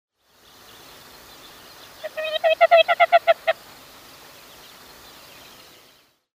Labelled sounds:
Lesser Nighthawk (Chordeiles acutipennis)
- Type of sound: flight call
- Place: McDonald Rd, Niland, Imperial County, California, United States
- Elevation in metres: -70
- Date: 2020-07-09 05:09